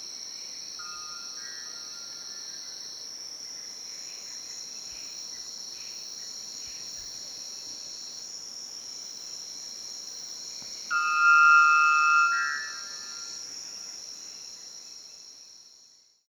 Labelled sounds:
White Bellbird (Procnias albus)
- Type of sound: song